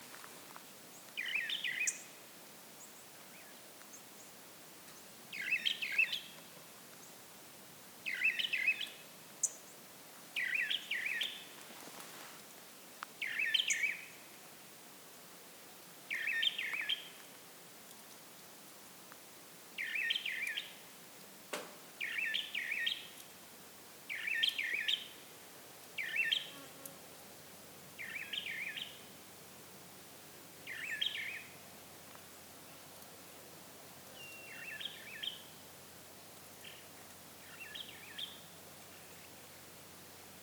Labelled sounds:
Crissal Thrasher (Toxostoma crissale)
- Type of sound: call
- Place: Bill Williams River NWR, Arizona, United States
- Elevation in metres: 150
- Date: 2012-10-02 07:30